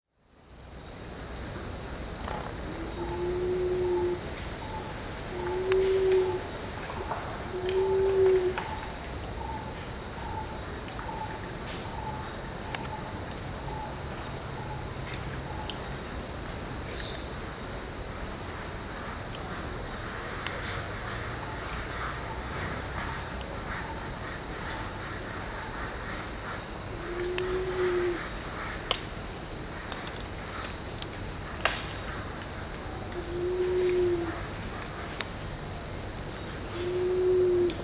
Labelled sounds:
Common Emerald Dove (Chalcophaps indica)
- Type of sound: song
- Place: Bardia National Park, Bheri, Mid-Western Region, Nepal
- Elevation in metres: 180
- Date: 2023-02-25 16:30